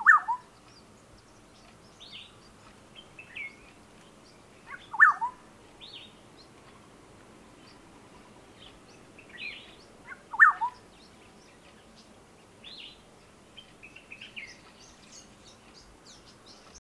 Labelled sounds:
Black-headed Oriole (Oriolus larvatus)
- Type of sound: call